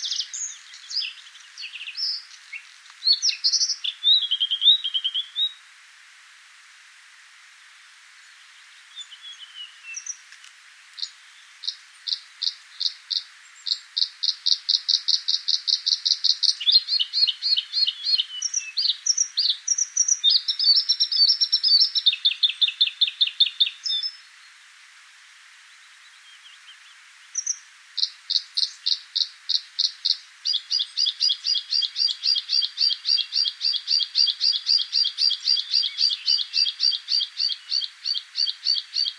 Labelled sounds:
Bluethroat (Luscinia svecica)
- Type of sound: song